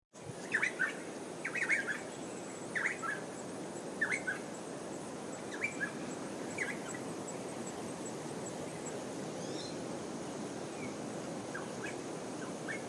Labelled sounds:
Polynesian Wattled Honeyeater (Foulehaio carunculatus)
- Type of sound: song
- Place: Ofu, Manu'a, United States
- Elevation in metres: 10
- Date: 2016-03-04 16:30
- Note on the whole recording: This is two birds imitating each others song fragments back and forth which was fairly common. One bird was about 10' away and the other was probably 50'